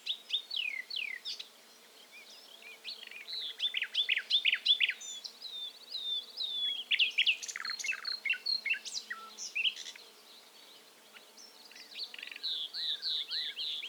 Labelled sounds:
Common Nightingale (Luscinia megarhynchos)
- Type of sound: song